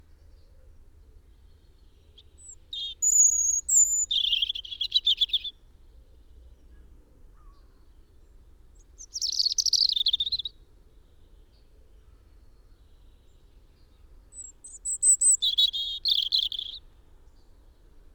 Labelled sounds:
European Robin (Erithacus rubecula)
- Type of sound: song
- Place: Ryedale District (near West Lutton), North Yorkshire, England, United Kingdom
- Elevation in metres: 100
- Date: 2014-02-18 07:52
- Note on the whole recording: Robin song ... not filtered ... parabolic ... traffic noise